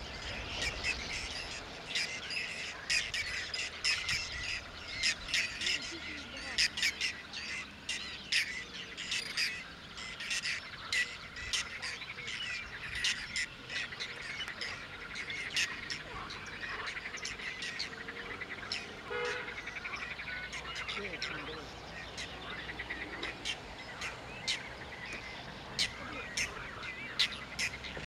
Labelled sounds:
Whiskered Tern (Chlidonias hybrida)
- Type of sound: flight call